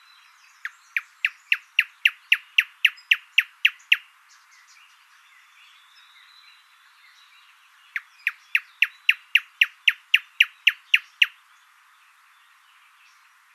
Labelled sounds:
Elegant Crescentchest (Melanopareia elegans)
- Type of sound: song
- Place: Vilcabamba, Loja, Ecuador
- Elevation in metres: 1600
- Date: 2014-12-13 08:00